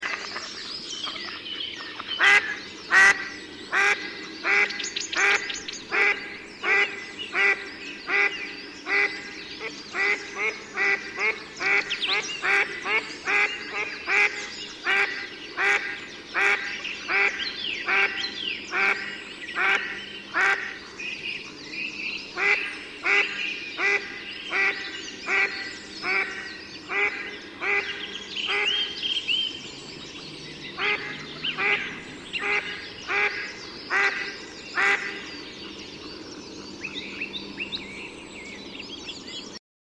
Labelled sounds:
Mallard (Anas platyrhynchos)
- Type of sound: call
- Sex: female, male
- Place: Saint-Martin-d'Uriage, Isère, Auvergne-Rhône-Alpes, France
- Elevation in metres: 1100
- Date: 2019-03-24 08:30